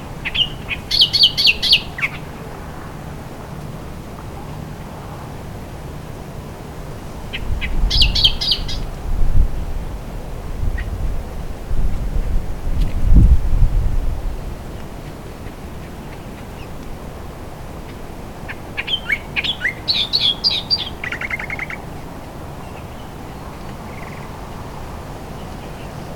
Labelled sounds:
Nauru Reed Warbler (Acrocephalus rehsei)
- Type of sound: song